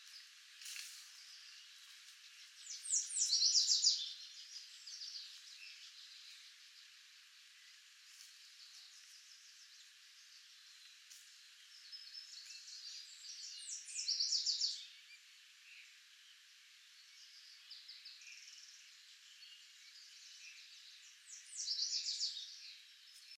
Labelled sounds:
American Yellow Warbler (Setophaga aestiva)
- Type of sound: song